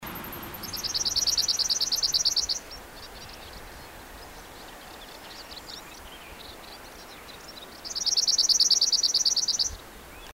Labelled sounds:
Cirl Bunting (Emberiza cirlus)
- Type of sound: song
- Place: Les Domaines des Oiseaux, Mazeres, France
- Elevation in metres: 300
- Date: 2011-05-14